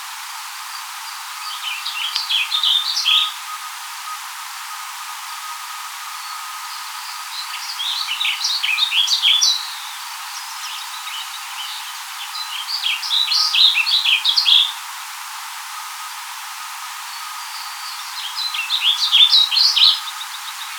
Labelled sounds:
Warbling Vireo (Vireo gilvus)
- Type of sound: song
- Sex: male
- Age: adult
- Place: Coquille Valley Wildlife Area, Coquille, Coos County, Oregon, United States
- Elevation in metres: 0
- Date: 2020-05-22 12:32
- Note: Recorded with Nikon D3400 DSLR as video. Edited with Audacity & Raven Lite software